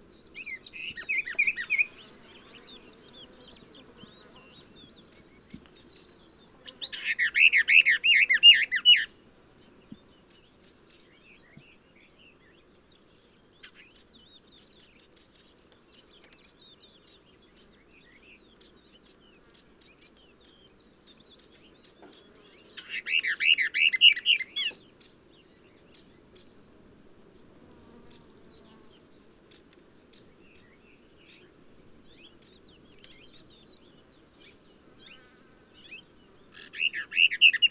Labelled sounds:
Western Orphean Warbler (Curruca hortensis)
- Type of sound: song